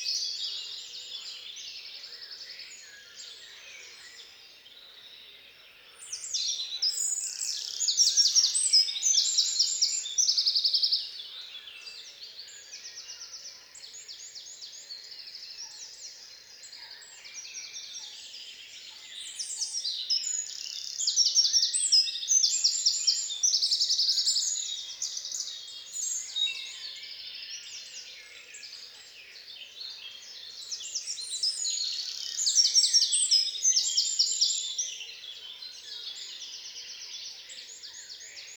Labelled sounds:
Eurasian Wren (Troglodytes troglodytes)
- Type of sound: song